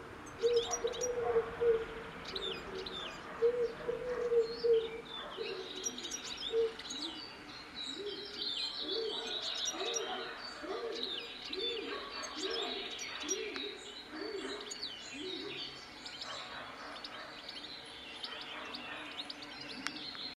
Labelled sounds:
European Goldfinch (Carduelis carduelis)
- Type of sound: song